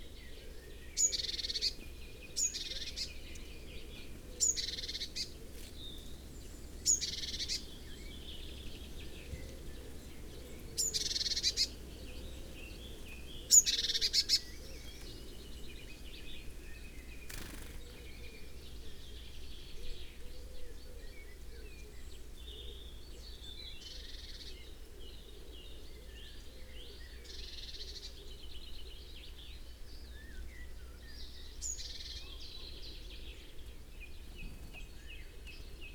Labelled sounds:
Eurasian Blue Tit (Cyanistes caeruleus)
- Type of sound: call